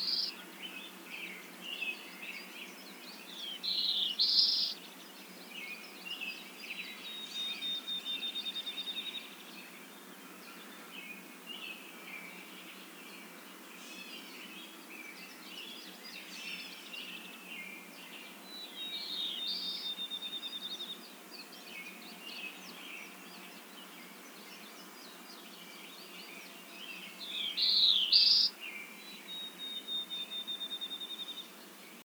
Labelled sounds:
Black-throated Blue Warbler (Setophaga caerulescens)